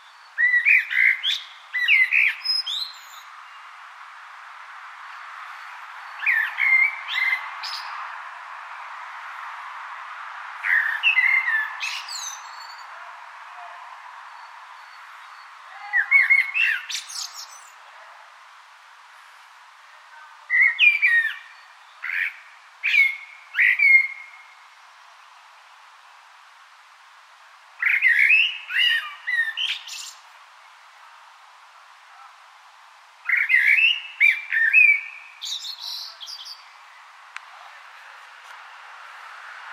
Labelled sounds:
Common Blackbird (Turdus merula)
- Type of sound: song